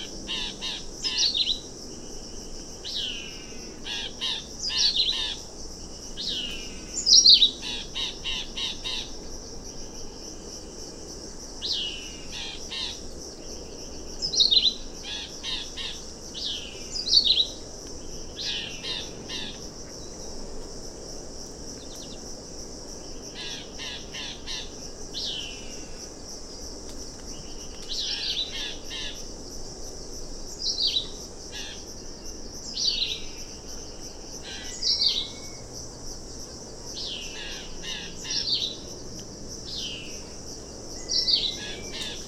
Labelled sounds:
Rose-throated Tanager (Piranga roseogularis)
- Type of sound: song